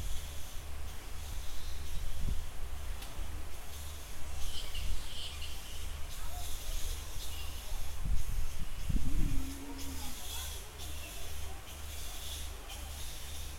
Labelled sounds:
Pied Imperial Pigeon (Ducula bicolor)
- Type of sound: call